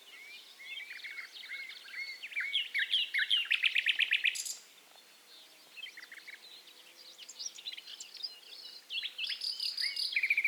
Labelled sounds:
Common Nightingale (Luscinia megarhynchos)
- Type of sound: song